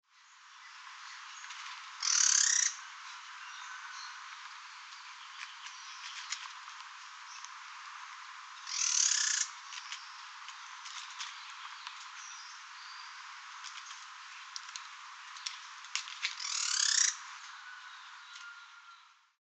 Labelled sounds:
Spot-breasted Wren (Pheugopedius maculipectus)
- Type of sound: call
- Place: Sierra de Ocotitlan, Mexico
- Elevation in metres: 1250
- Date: 2016-03-01 10:50